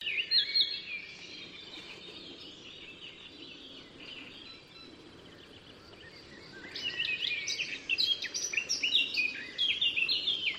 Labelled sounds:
Great Reed Warbler (Acrocephalus arundinaceus)
- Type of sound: song
- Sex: male
- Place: Creys-Mépieu, Isère, Auvergne-Rhône-Alpes, France
- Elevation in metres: 220
- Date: 2018-06-09 11:30